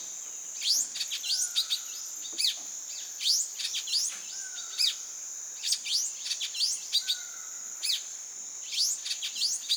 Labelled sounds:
Silver-beaked Tanager (Ramphocelus carbo)
- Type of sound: song
- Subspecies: carbo
- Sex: male
- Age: adult
- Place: Carbet ONF Petit-Laussat, French Guiana
- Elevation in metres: 60
- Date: 2023-08-05